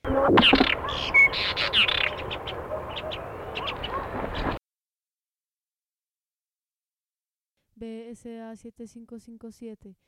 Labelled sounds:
Apolinar's Wren (Cistothorus apolinari)
- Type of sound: song
- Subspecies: apolinari
- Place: Humedal de Tibanica, Bosa, Bogotá D.C., Colombia
- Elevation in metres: 2546
- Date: 2000-06-01